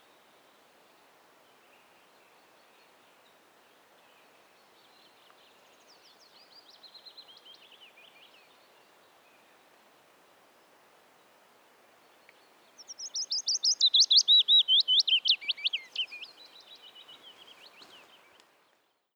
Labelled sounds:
Willow Warbler (Phylloscopus trochilus)
- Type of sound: song